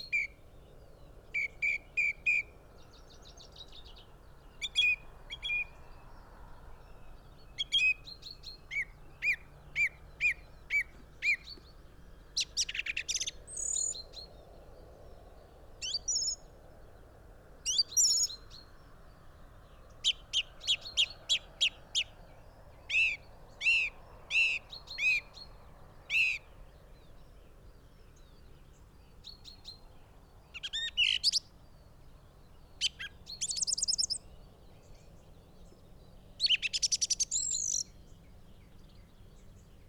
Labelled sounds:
Song Thrush (Turdus philomelos)
- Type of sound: song